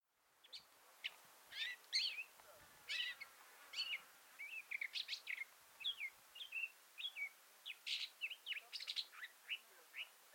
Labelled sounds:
Red-tailed Shrike (Lanius phoenicuroides)
- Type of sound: song
- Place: Tong, Issyk-Kul Region, Kyrgyzstan
- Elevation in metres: 1800
- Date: 2019-07-30 11:30